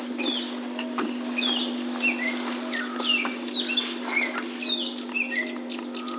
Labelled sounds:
Spotted Palm Thrush (Cichladusa guttata)
- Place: Msasa Ranger Post, Karatu, Arusha Region, Tanzania
- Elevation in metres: 950
- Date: 2023-04-23 08:00